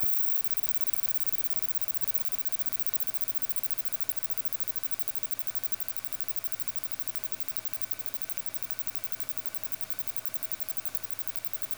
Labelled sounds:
Straight-lanced Katydid (Conocephalus strictus)
- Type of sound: calling song
- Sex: male
- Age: adult
- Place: Colorado, Boulder, United States
- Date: 1995-08-26
- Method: studio recording
- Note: Filename: cost9501_250.wav; light: position-detection lamp?; tape no.: R95-5; singt in Drosophila-Glaeschen